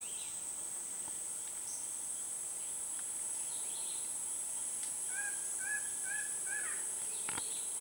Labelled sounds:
Mouse-colored Antshrike (Thamnophilus murinus)
- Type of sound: song
- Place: San José de Payamino, Loreto, Orellana, Ecuador
- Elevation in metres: 300
- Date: 2019-05-18 15:00
- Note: Single bird calling in secondary forest